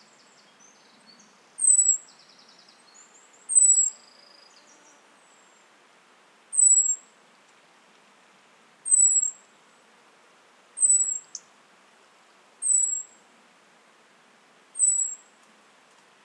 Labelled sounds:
European Robin (Erithacus rubecula)
- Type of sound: alarm call